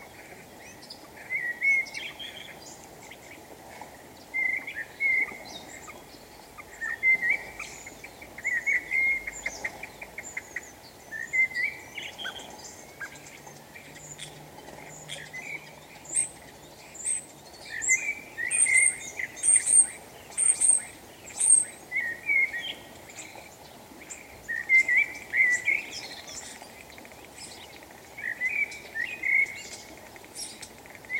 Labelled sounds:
Common Starling (Sturnus vulgaris)